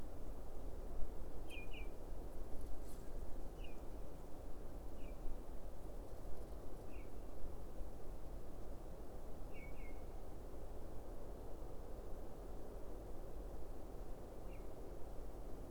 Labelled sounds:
Common Redshank (Tringa totanus)
- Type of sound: nocturnal flight call
- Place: Kristinelund, Mörbylånga Municipality, Kalmar län, Sweden
- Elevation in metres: 20
- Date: 2022-05-14 22:17